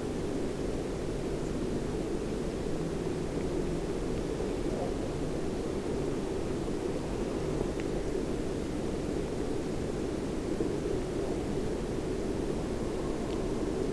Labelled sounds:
Ural Owl (Strix uralensis)